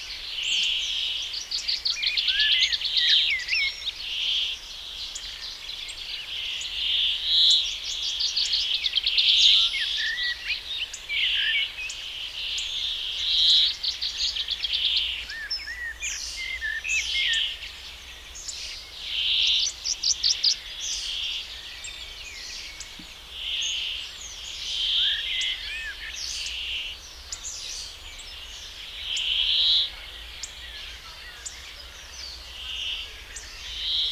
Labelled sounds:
Brambling (Fringilla montifringilla)
- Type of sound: song